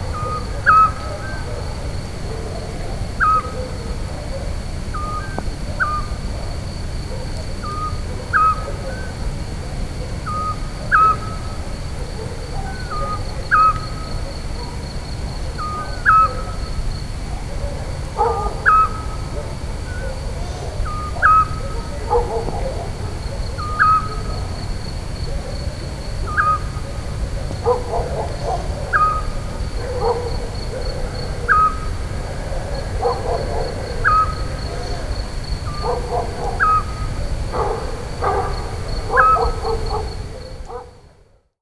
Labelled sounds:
Eurasian Scops Owl (Otus scops)
- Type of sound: song